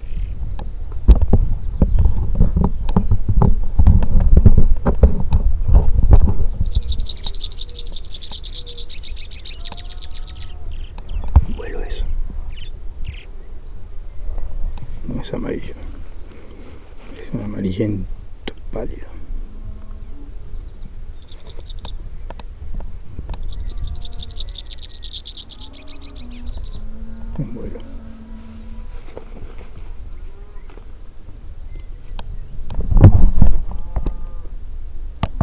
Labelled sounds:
Greater Yellow Finch (Sicalis auriventris)
- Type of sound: song